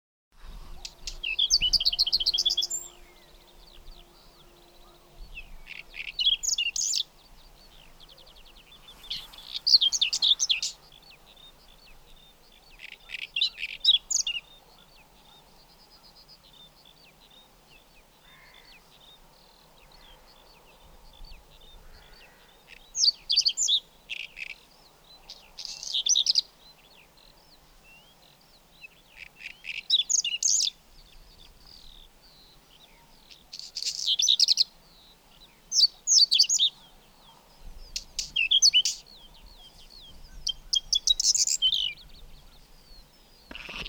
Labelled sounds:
Whinchat (Saxicola rubetra)
- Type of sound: song
- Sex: male
- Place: Gmina Szreńsk, mławski, mazowieckie, Poland
- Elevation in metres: 110
- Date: 2019-04-30 07:30